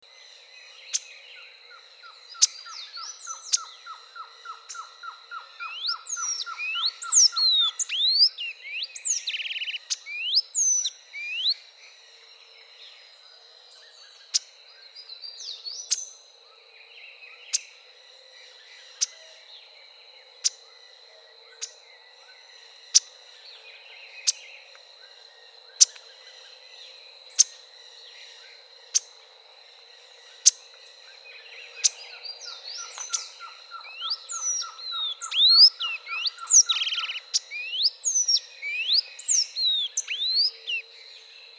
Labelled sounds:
Black-goggled Tanager (Trichothraupis melanops)
- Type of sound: call, song
- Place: Londrina, Londrina, Paraná, Brazil
- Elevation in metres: 550
- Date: 2015-09-16 05:49